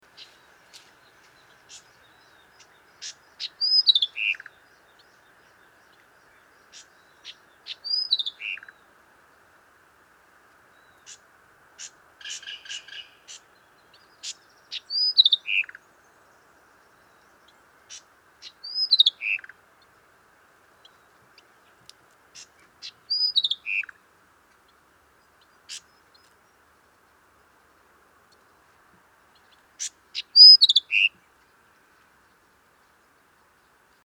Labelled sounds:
Brown Thornbill (Acanthiza pusilla)
- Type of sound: song
- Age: adult
- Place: Bakers Beach, Tasmania, Australia
- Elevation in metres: 10
- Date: 2020-07-29 09:00